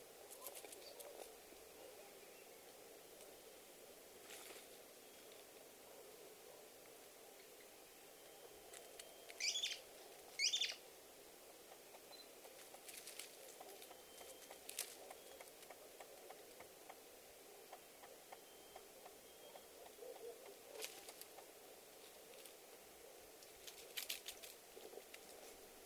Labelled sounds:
Serra do Mar Tyrannulet (Phylloscartes difficilis)
- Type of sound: call